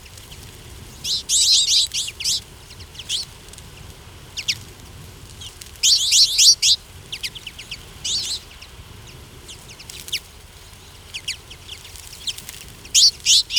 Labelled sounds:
Twite (Linaria flavirostris)
- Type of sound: call